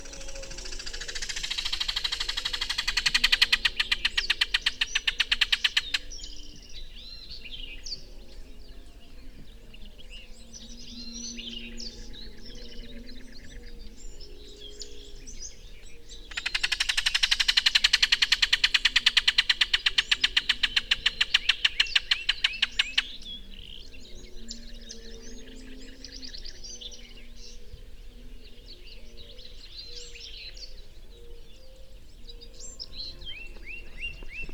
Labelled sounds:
Cactus Wren (Campylorhynchus brunneicapillus)
- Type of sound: call
- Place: General Bravo, Nuevo León, Mexico
- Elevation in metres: 260
- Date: 2017-07-21 07:30